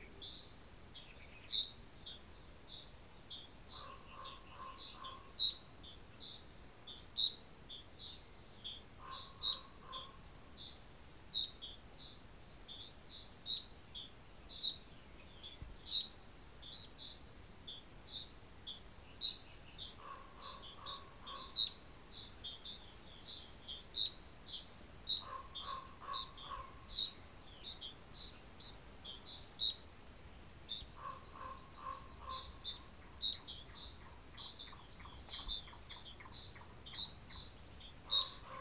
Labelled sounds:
Canyon Wren (Catherpes mexicanus)